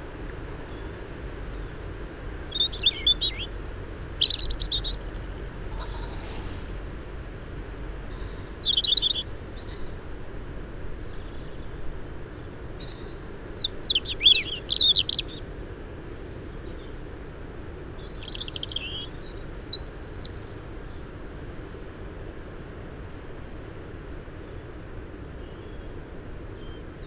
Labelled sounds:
European Robin (Erithacus rubecula)
- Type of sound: song